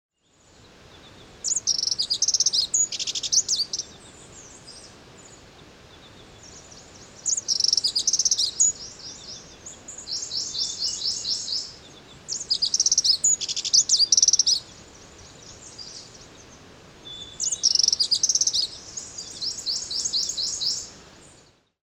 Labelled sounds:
Rufous-breasted Accentor (Prunella strophiata)
- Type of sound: song
- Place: Lidder Valley, left bank upstream from Lidderwat, Jammu and Kashmir, India
- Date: 2019-06-24 7:20